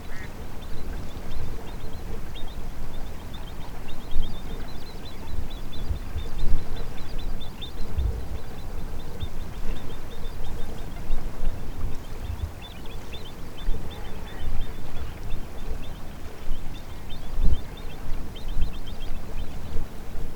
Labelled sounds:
Western Grebe (Aechmophorus occidentalis)
- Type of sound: begging call